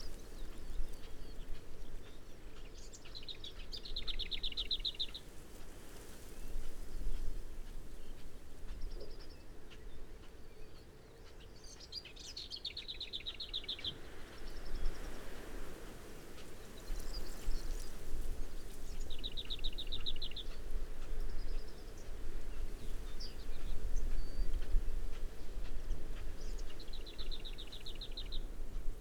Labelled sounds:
Lesser Whitethroat (Curruca curruca)
- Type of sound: song
- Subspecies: curruca
- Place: Ryedale District, (near West Lutton), North Yorkshire, England, United Kingdom
- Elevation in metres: 90
- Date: 2020-05-24 07:31